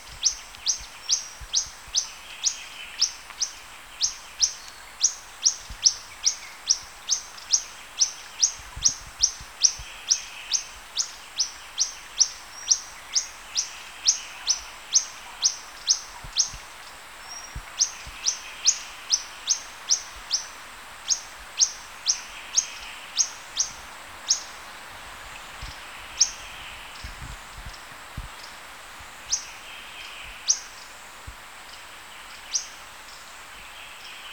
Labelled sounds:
Chinese Leaf Warbler (Phylloscopus yunnanensis)
- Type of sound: call